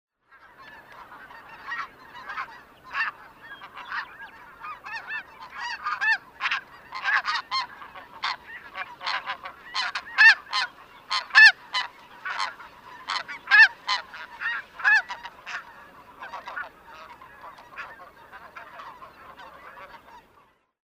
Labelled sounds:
Snow Goose (Anser caerulescens)
- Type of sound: flight call
- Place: Vendel Road, Salton Sea NWR, Brawley, Imperial County, California, United States
- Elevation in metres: -70
- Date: 2018-01-19 11:09
- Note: two dozen in flight over geese flock on field